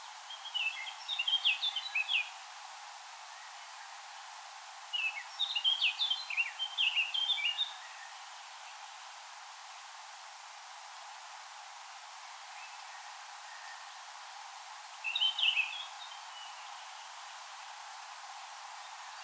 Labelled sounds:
Eurasian Blackcap (Sylvia atricapilla)
- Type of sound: song